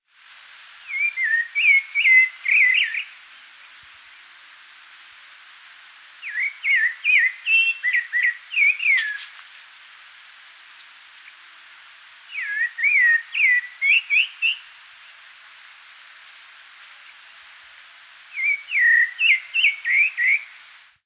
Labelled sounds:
Pale-breasted Thrush (Turdus leucomelas)
- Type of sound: song
- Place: Morro de Calzada, San Martín, Peru
- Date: 2008-01-03 17:50
- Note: ID certainty 100%. (Archiv. tape 525 side A track 151 seq. A)